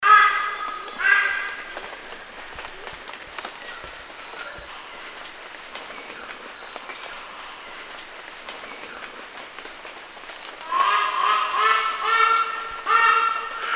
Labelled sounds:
Black-billed Brushturkey (Talegalla fuscirostris)
- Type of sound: call, song
- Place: Kwatu Lodge (clearing location), Ketu River (Elevala River tributary), Western Province, Papua New Guinea
- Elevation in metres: 40
- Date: 2015-07-25 07:38
- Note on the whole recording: Same bird as XC268373